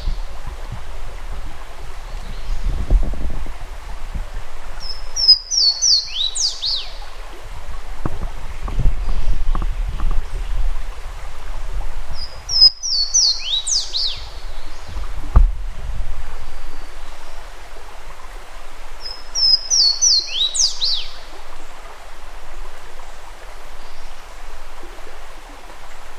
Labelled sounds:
Swainson's Warbler (Limnothlypis swainsonii)
- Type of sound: song